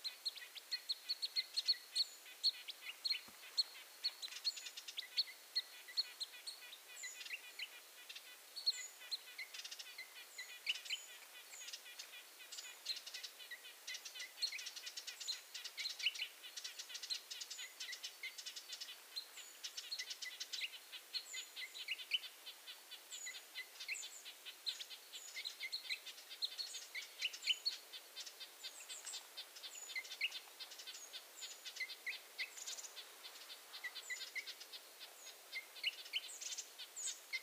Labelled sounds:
Red Crossbill (Loxia curvirostra)